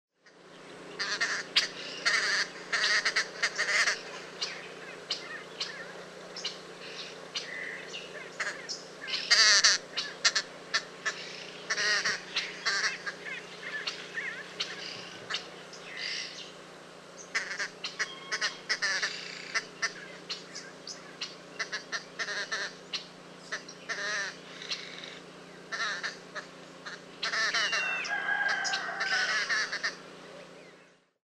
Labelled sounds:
Arrow-marked Babbler (Turdoides jardineii)
- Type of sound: call
- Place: Okavango river area, Caprivi strip, Namibia
- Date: 2016-11-17 12:00